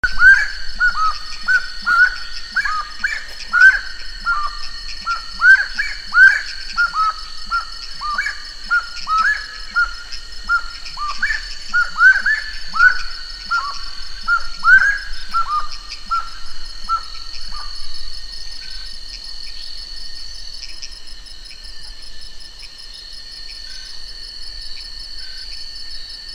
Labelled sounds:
Slaty-breasted Wood Rail (Aramides saracura)
- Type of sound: chorus
- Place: Reserva Ecológica de Guapi Açu (REGUA), RJ, Brazil
- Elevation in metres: 30
- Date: 2014-09-08 17:51
- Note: Short-lived chorus at dusk of birds at close range in marshy spot in main wetlands